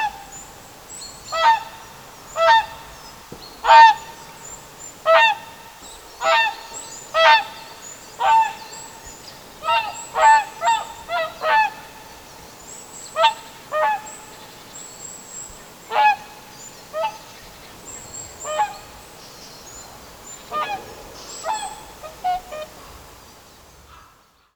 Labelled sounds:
Whooper Swan (Cygnus cygnus)
- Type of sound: flight call